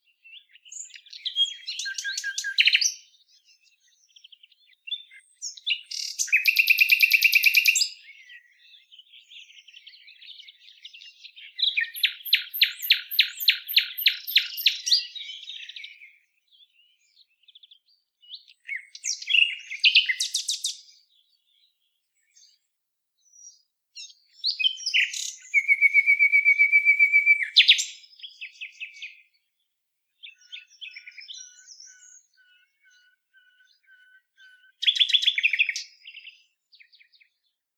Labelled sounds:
Common Nightingale (Luscinia megarhynchos)
- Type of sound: song